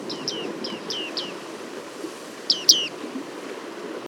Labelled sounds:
Bearded Reedling (Panurus biarmicus)
- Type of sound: flight call
- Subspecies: biarmicus
- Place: Greifswalder Oie, Mecklenburg-Vorpommern, Germany
- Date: 2008-10-23